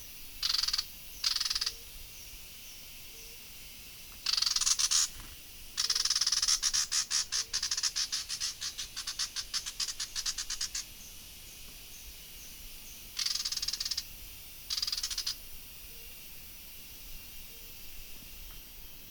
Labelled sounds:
Bay Wren (Cantorchilus nigricapillus)
- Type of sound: call